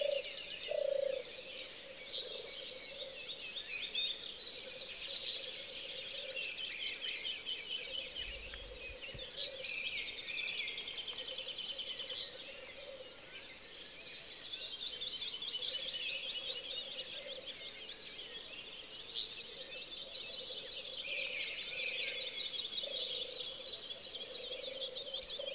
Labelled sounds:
European Turtle Dove (Streptopelia turtur)
- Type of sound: song